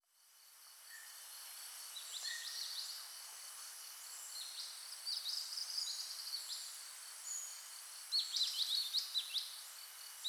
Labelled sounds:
Violet Cuckoo (Chrysococcyx xanthorhynchus)
- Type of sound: call, subsong
- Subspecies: xanthorhynchus
- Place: San Khala Kiri national park, Thailand
- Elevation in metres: 100
- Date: 2023-05-21 08:30